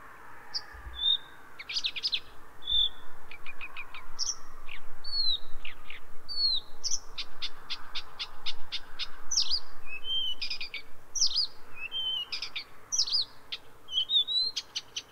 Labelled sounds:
Blyth's Reed Warbler (Acrocephalus dumetorum)